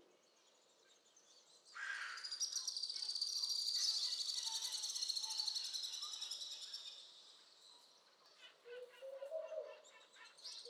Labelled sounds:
Alpine Swift (Tachymarptis melba)
- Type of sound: flight call
- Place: İstanbul, Beyoğlu, İstanbul, Turkey
- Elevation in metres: 40
- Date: 2022-06-06 07:00